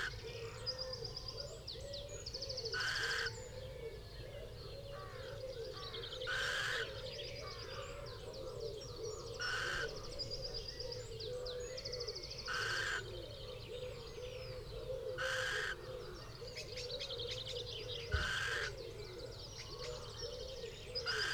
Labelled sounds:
Little Owl (Athene noctua)
- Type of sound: call